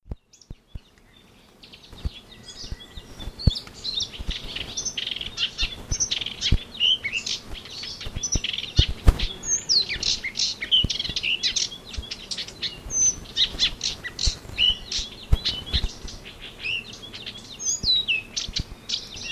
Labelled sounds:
Blyth's Reed Warbler (Acrocephalus dumetorum)
- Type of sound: song
- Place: Chimgon, Bustonlik tumani, Toshkent Viloyati, Uzbekistan
- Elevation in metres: 1400
- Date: 2015-05-20 08:00